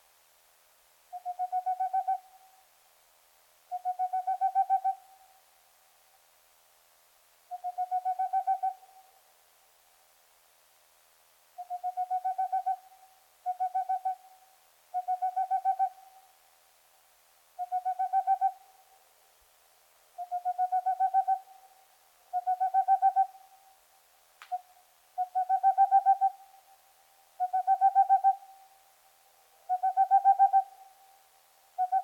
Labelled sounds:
Boreal Owl (Aegolius funereus)
- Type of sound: song